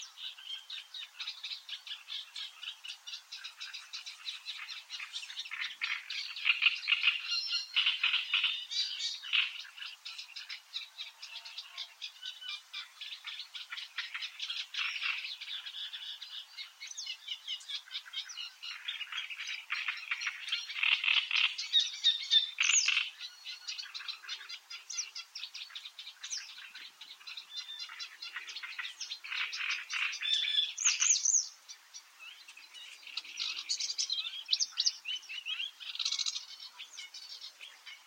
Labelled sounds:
Eurasian Reed Warbler (Acrocephalus scirpaceus)
- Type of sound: song
- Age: adult
- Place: Beravci, Općina Velika Kopanica, Brodsko-posavska županija, Croatia
- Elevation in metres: 80
- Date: 2021-05-06 10:30